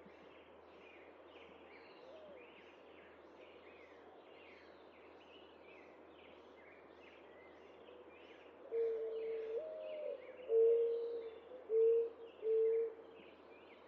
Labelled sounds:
Mourning Dove (Zenaida macroura)
- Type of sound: song